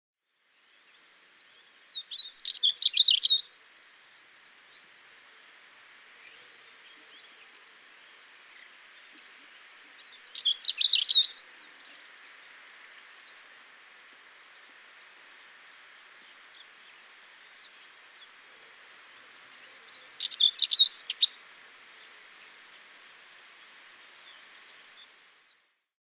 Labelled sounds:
African Stonechat (Saxicola torquatus)
- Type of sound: song
- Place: South of Swellendam, Western Cape, South Africa
- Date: 2017-09-27 12:00